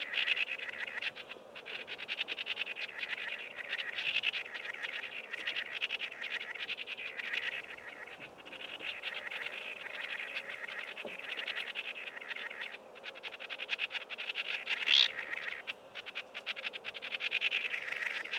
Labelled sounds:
Cape Batis (Batis capensis)
- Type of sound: call
- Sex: male
- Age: adult
- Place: Makana Local Municipality (near Grahamstown), Western District, Eastern Cape, South Africa
- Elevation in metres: 360
- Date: 2021-04-17 11:30
- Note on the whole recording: Two males were seen calling frantically in what seemed like a territorial dispute from some thick bushes on the roadside in autumn